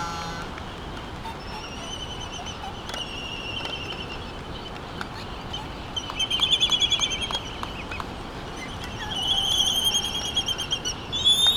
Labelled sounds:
Laysan Albatross (Phoebastria immutabilis)
- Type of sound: display